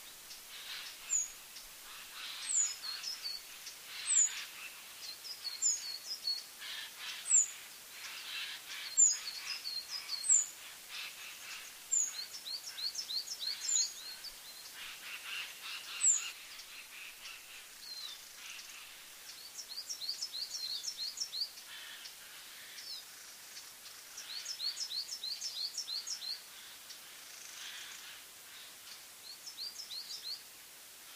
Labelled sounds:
Mistle Thrush (Turdus viscivorus)